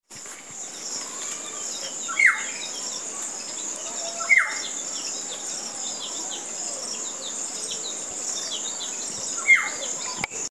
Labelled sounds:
Black-headed Oriole (Oriolus larvatus)
- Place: Bare, south of Kibungo, Rwanda
- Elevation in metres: 1420
- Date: 2010-03-07 11:00